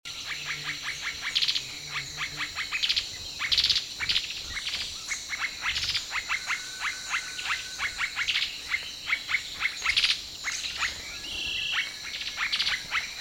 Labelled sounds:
Cinereous Antshrike (Thamnomanes caesius)
- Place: PNN Chiribiquete, cunaré- Amú, Colombia
- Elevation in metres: 350
- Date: 2001-01-02